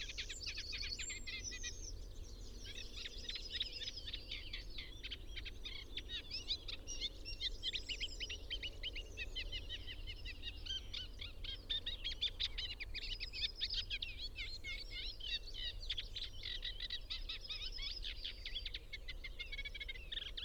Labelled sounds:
Eurasian Reed Warbler (Acrocephalus scirpaceus)
- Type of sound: song